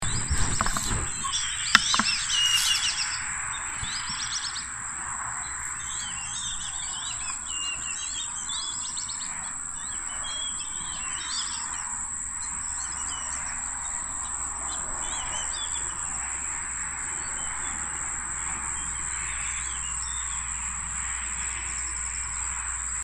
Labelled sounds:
Black-bellied Whistling Duck (Dendrocygna autumnalis)
- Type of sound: song
- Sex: male
- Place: Hacienda el Zorro, Ibagué, Tolima, Colombia
- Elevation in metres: 900
- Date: 2017-07-21 17:26
- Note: Laguna artificial